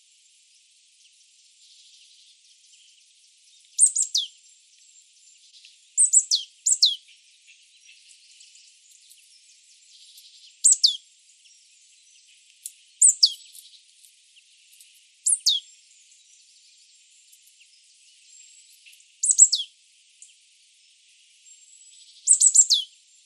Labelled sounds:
Marsh Tit (Poecile palustris)
- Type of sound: call